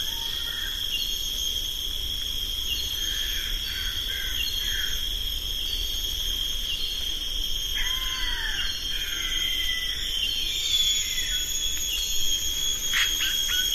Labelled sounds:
Bornean Bristlehead (Pityriasis gymnocephala)
- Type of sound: call